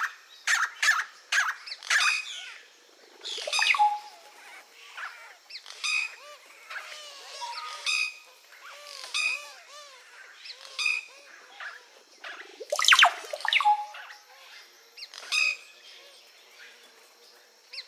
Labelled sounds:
Russet-backed Oropendola (Psarocolius angustifrons)
- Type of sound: song